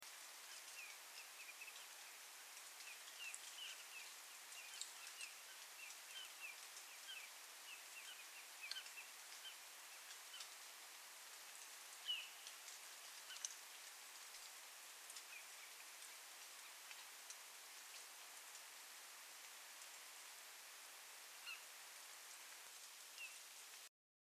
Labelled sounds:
Ruddy Turnstone (Arenaria interpres)
- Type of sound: nocturnal flight call
- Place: Auñamendi (near Roncesvalles), Navarre, Navarre, Spain
- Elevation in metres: 1000
- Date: 2021-08-02 22:30
- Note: A small group of nocturnal migrants